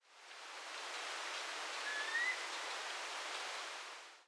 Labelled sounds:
Eurasian Curlew (Numenius arquata)
- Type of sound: flight call
- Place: Gmina Białośliwie (near Dębówko Nowe), Powiat pilski, wielkopolskie, Poland
- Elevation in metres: 90
- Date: 2019-08-20 03:13